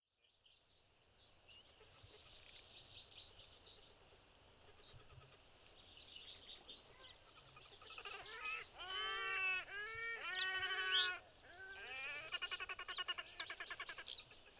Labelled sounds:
Red-necked Grebe (Podiceps grisegena)
- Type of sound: display, song
- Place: Kabansky Zakaznik, Buryatiya Republits, Russian Federation
- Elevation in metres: 440
- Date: 2018-06-15 07:00
- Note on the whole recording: At 0:02, 0:33, 2:22 and 2:36